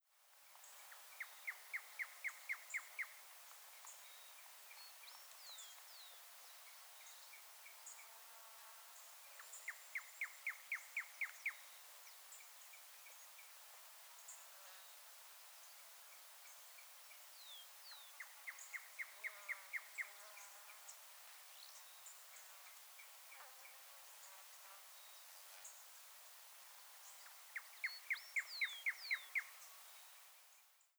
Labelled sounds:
Sandy Gallito (Teledromas fuscus)
- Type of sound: song
- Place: Cafayate, Salta, Argentina
- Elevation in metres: 1600
- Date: 2017-11-12 08:00
- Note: Bird singing in the sandy bushland